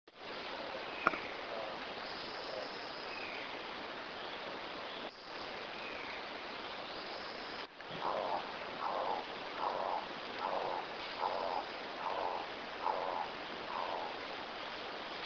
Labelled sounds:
Gould's Toucanet (Selenidera gouldii)
- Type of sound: song
- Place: Rio Iriri, South of ESEC Terra do Meio, Altamira/PA., Brazil
- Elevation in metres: 226
- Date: 2008-05-01 10:16
- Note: In the top of a hill. The first part of the recording (up to 7 seconds) it is not good